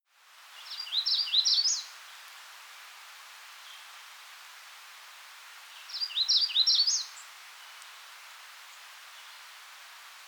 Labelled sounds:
Magnolia Warbler (Setophaga magnolia)
- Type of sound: song
- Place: Locust Spring, Blue Grass, Highland County, Virginia, United States
- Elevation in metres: 1100
- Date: 2017-06-03 09:30